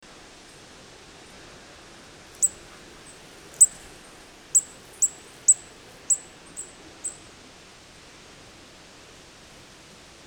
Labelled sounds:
Black-bellied Hummingbird (Eupherusa nigriventris)
- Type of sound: call
- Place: Cataratas del Toro, Alajuela, Costa Rica
- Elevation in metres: 1300
- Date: 2014-02-04 08:30